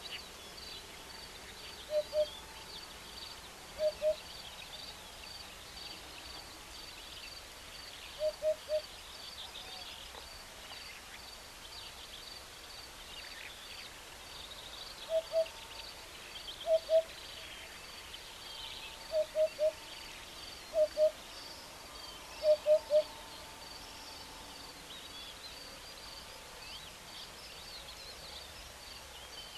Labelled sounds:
Eurasian Hoopoe (Upupa epops)
- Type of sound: song